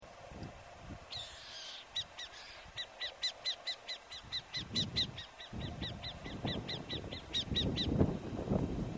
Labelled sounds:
Burrowing Owl (Athene cunicularia)
- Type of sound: song
- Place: Serra da Canastra, Minas Gerais, Brazil
- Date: 2004-07-13